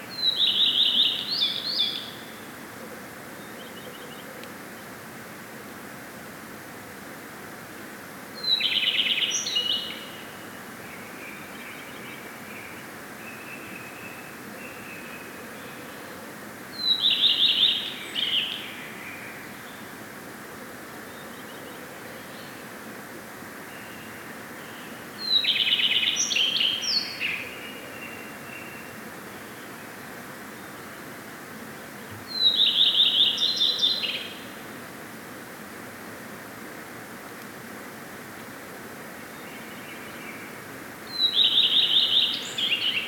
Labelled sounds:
Common Redstart (Phoenicurus phoenicurus)
- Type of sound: song